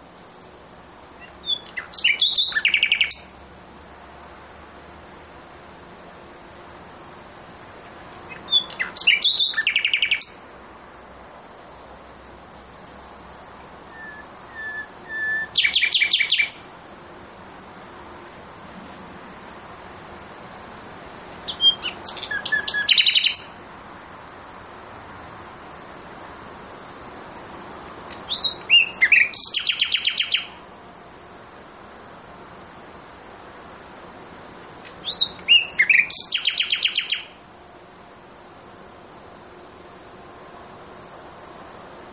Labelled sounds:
Common Nightingale (Luscinia megarhynchos)
- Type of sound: song